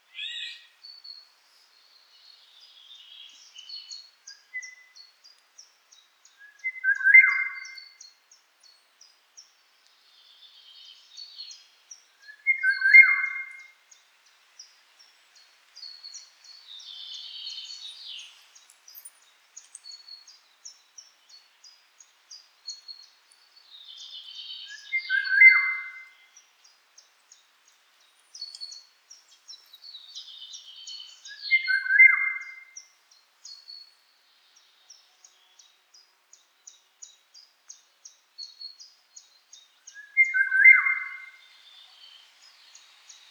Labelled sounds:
Eurasian Golden Oriole (Oriolus oriolus)